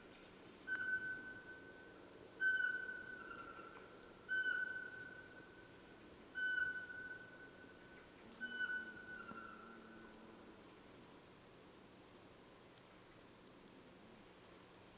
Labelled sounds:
Eurasian Pygmy Owl (Glaucidium passerinum)